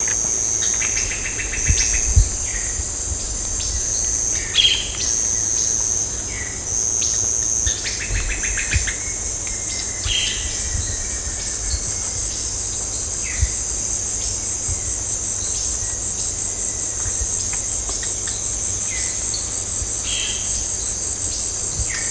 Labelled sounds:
White-cheeked Tody-Flycatcher (Poecilotriccus albifacies)
- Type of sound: song
- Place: Pantiacolla Lodge, Madre de Dios, Peru
- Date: 2001-10-09
- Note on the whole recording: series of songs. Habitat: Evergreen lowland forest, Terra firme forest. Ref: PC12B625